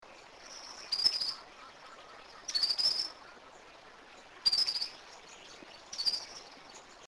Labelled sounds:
Collared Sunbird (Hedydipna collaris)
- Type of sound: song
- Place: Botanical Gardens, University of Ghana, Accra, Ghana
- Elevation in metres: 70
- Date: 2013-07-02 07:30
- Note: small bird in tree in rather open country